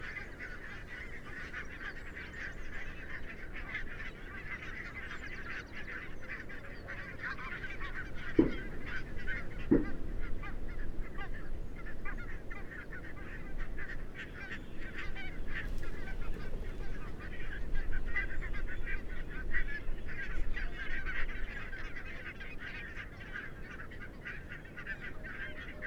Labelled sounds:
Barnacle Goose (Branta leucopsis)
- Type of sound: call, flight call
- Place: Ruthwell, Dumfries and Galloway, Scotland, United Kingdom
- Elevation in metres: 10
- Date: 2022-01-29 08:47